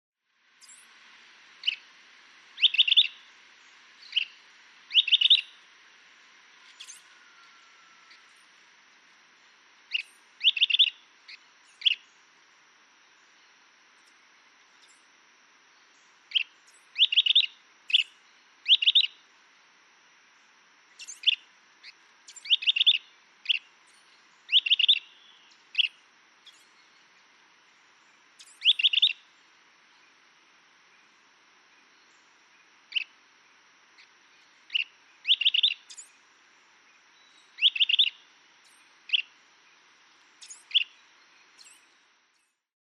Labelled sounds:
Sooty-headed Tyrannulet (Phyllomyias griseiceps)